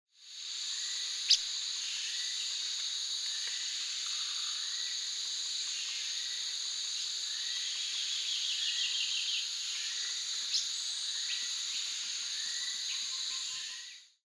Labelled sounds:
Brown Fulvetta (Alcippe brunneicauda)